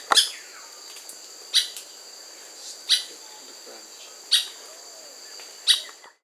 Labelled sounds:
Little Woodpecker (Veniliornis passerinus)
- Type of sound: call
- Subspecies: agilis
- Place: Sani Lodge, Sucumbíos, Ecuador
- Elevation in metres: 240
- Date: 2019-05-11 10:00